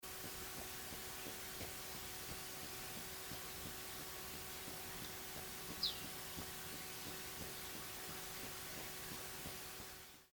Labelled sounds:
Lapland Longspur (Calcarius lapponicus)
- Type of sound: nocturnal flight call
- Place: Helsinki, Santahamina, Finland
- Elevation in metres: 10
- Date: 2021-09-11 05:09